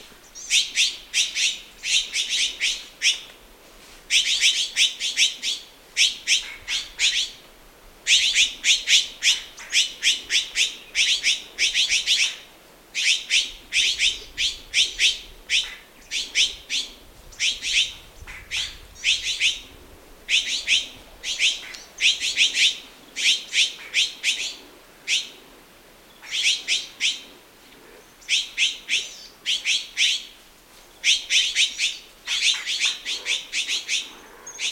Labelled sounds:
Mexican Jay (Aphelocoma wollweberi)
- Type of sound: call
- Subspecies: arizonae
- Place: Aliso Spring, Pima County, Arizona, United States
- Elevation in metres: 1800
- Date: 2016-06-17 07:30